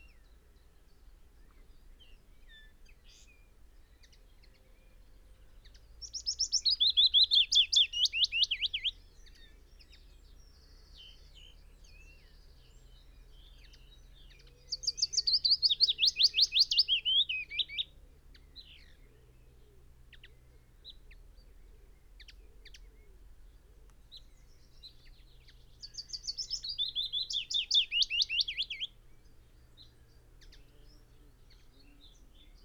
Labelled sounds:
Willow Warbler (Phylloscopus trochilus)
- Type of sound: song